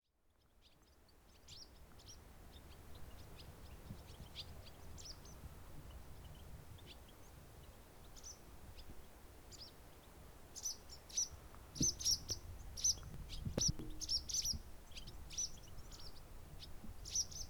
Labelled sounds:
Barn Swallow (Hirundo rustica)
- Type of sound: alarm call, flight call, song
- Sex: female, male, uncertain
- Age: adult, juvenile
- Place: Rùm, Highland Council, Scotland, United Kingdom
- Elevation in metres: 50
- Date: 2021-08-30 10:59